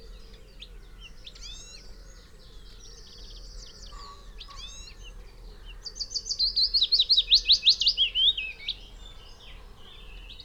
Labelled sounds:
Willow Warbler (Phylloscopus trochilus)
- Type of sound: song